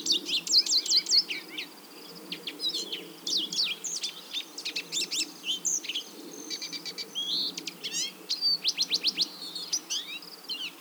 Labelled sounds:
Lesser Goldfinch (Spinus psaltria)
- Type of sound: song